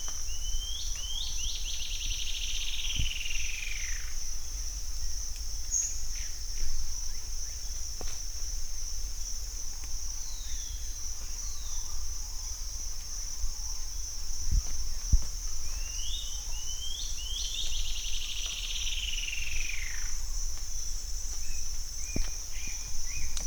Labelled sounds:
Bluish-slate Antshrike (Thamnomanes schistogynus)
- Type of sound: song